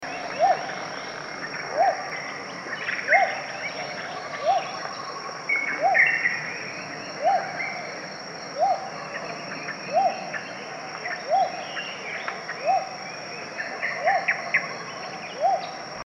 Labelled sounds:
Ruddy Cuckoo-Dove (Macropygia emiliana)
- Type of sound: song
- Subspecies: emiliana
- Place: Belimbingsari, Bali Barat NP, Kabupaten Jembrana, Bali, Indonesia
- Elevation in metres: 120
- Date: 2017-08-24 07:34